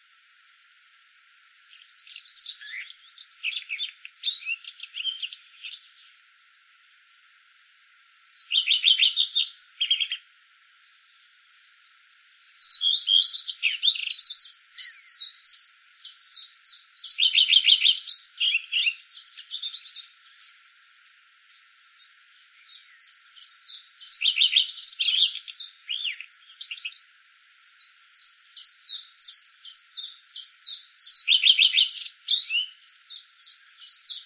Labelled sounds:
Common Redstart (Phoenicurus phoenicurus)